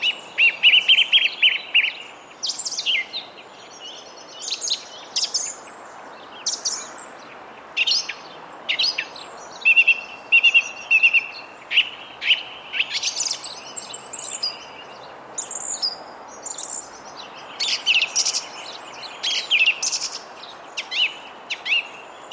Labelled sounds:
Song Thrush (Turdus philomelos)
- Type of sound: song